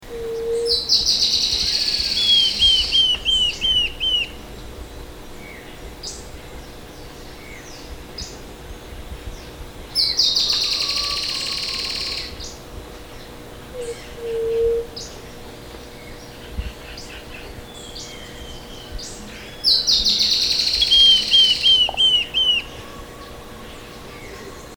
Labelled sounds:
Chestnut-crowned Becard (Pachyramphus castaneus)
- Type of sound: song
- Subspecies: castaneus
- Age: adult
- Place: Miracatu, São Paulo, Brazil
- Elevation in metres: 480
- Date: 2022-07-09 08:00